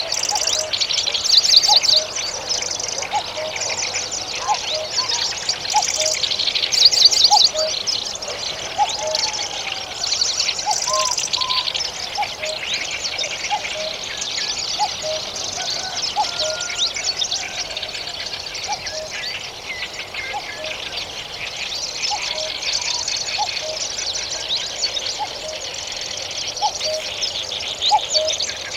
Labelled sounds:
Pallas's Grasshopper Warbler (Helopsaltes certhiola)